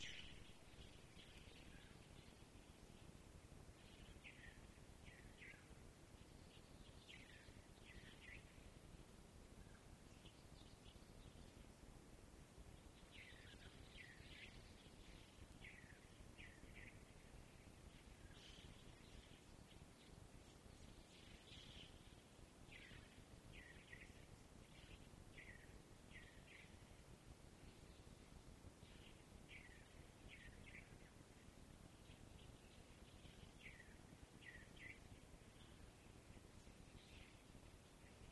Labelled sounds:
African Emerald Cuckoo (Chrysococcyx cupreus)
- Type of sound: song
- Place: the Slaient, Aberdares, Nyeri, Kenya
- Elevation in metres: 2100
- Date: 2013-10-27 08:30